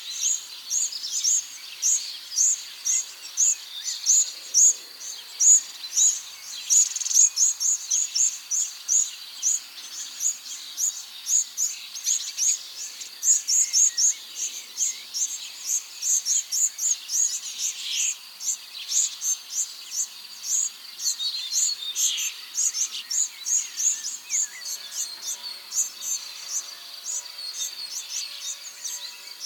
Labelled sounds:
European Serin (Serinus serinus)
- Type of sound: begging call, call
- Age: juvenile
- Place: Rodersdorf, Dorneck, Solothurn, Switzerland
- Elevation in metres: 380
- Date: 2019-06-23 15:00
- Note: fledged bird